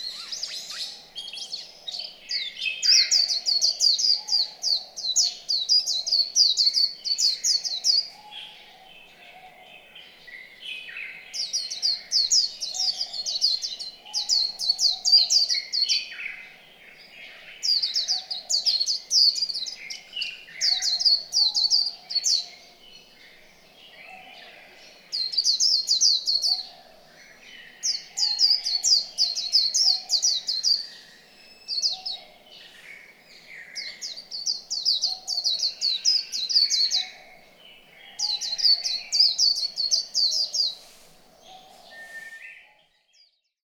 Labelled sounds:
Swinhoe's White-eye (Zosterops simplex)
- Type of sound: dawn song